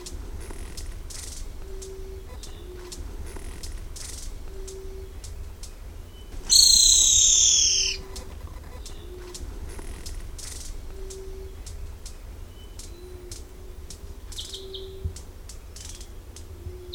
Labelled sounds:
Rufous-headed Pygmy Tyrant (Pseudotriccus ruficeps)
- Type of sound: song